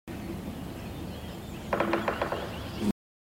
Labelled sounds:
Middle Spotted Woodpecker (Dendrocoptes medius)
- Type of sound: drumming
- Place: Germersheim (near Hördt), Karlsruhe, Rheinland-Pfalz, Germany
- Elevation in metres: 100
- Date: 2017-03-23 09:08
- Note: multiple drum-rolls on treetop of Populus x canadensis